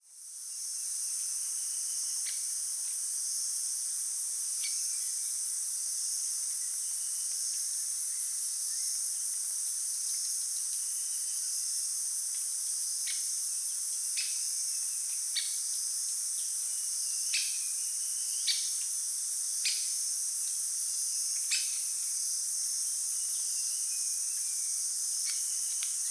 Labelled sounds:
Stripe-breasted Woodpecker (Dendrocopos atratus)
- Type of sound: call
- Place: Chiang Dao Wildlife Sanctuary, Den Ya Khat substation, Chiang Dao District, Chiang Mai, Thailand
- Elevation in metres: 1100
- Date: 2022-04-12 09:30